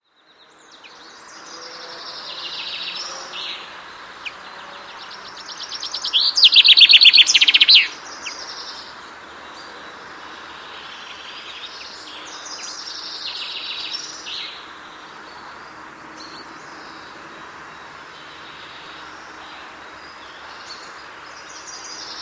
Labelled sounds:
Common Chaffinch (Fringilla coelebs)
- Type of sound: song
- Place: Moirans, France
- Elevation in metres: 185
- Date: 2000-04-08 08:00